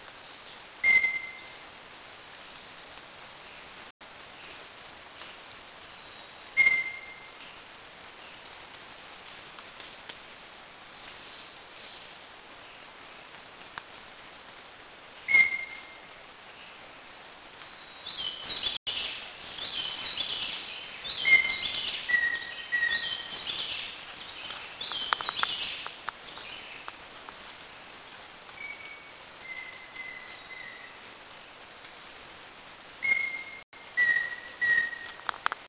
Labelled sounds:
Black-faced Antthrush (Formicarius analis)
- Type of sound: call